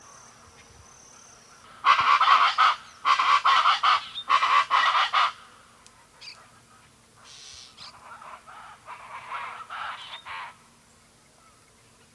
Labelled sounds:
Chaco Chachalaca (Ortalis canicollis)
- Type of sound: song
- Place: Transpantaneira, Mato Grosso, Brazil
- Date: 2005-07-28 09:00
- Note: ID certainty 100%. (Archiv. tape 376 side B track 19 seq. B)